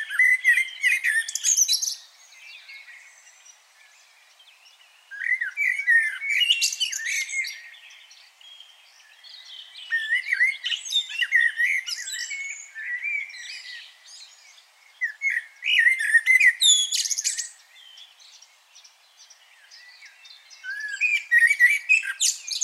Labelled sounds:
Common Blackbird (Turdus merula)
- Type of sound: song